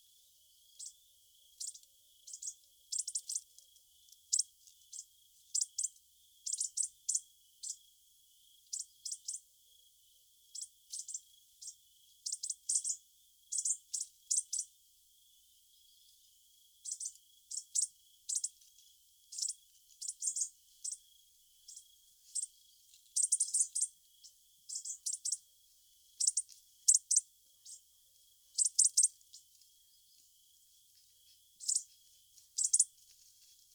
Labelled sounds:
American Bushtit (Psaltriparus minimus)
- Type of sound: call